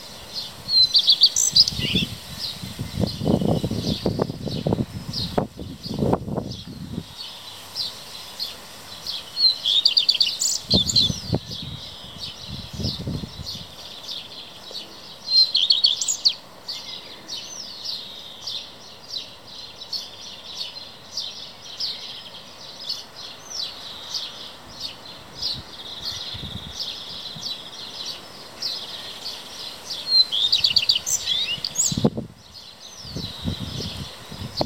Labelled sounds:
Common Redstart (Phoenicurus phoenicurus)
- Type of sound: song